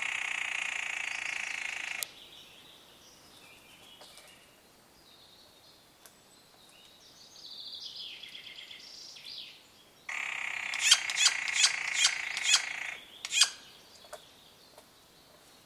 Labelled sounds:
Spotted Nutcracker (Nucifraga caryocatactes)
- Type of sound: call